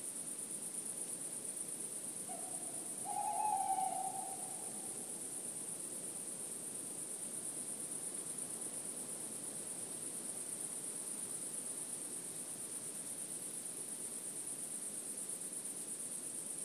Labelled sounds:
Tawny Owl (Strix aluco)
- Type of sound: song